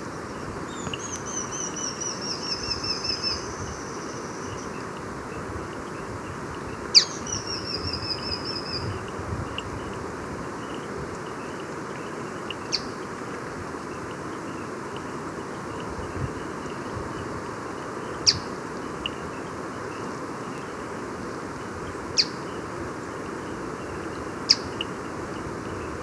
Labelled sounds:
Ash-colored Tapaculo (Myornis senilis)
- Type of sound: song